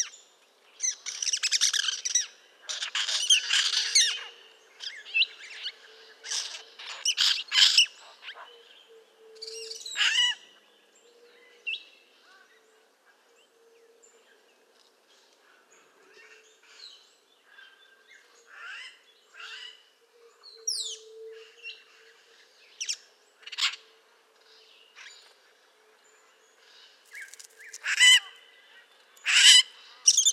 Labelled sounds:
Mexican Cacique (Cassiculus melanicterus)
- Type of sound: call